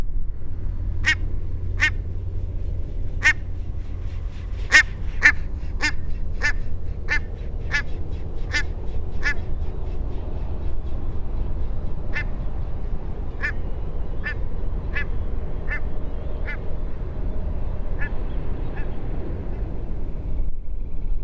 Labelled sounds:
Barnacle Goose (Branta leucopsis)
- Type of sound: flight call
- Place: Nummer Een, Nummer Een (near Hoofdplaat), Sluis, Zeeland, Netherlands
- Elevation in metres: 0
- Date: 2023-12-17 11:00